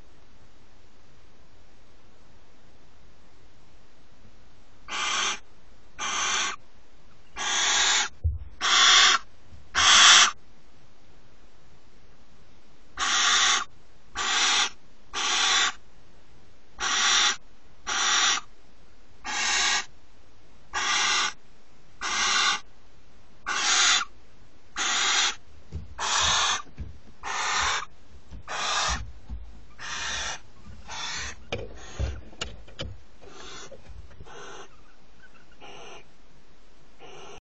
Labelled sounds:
Western Barn Owl (Tyto alba)
- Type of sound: call